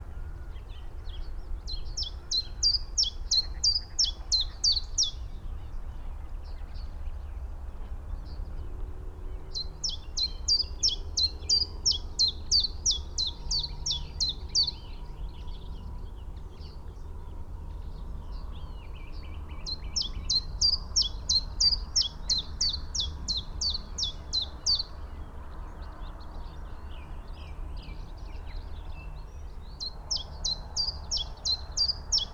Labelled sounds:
Common Chiffchaff (Phylloscopus collybita)
- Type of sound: song
- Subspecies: collybita
- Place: Ryedale District (near West Lutton), North Yorkshire, England, United Kingdom
- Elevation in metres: 80
- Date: 2023-04-26 06:22